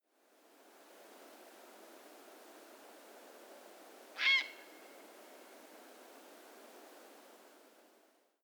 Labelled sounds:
Grey Heron (Ardea cinerea)
- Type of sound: flight call, nocturnal flight call
- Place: Tychy Hetmańska (near Tychy), Tychy, śląskie, Poland
- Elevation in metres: 260
- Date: 2020-10-16 00:38